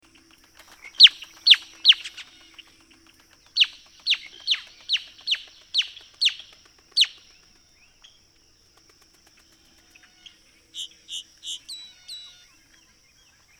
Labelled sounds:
Boat-tailed Grackle (Quiscalus major)
- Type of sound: call
- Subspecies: westoni
- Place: Emeralda Marsh Conservation Area, Lake Co., Florida, United States
- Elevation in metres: 20
- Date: 2012-05-22 11:00
- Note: natural vocalization; calls in flight from a male bird at the edge of a large freshwater marsh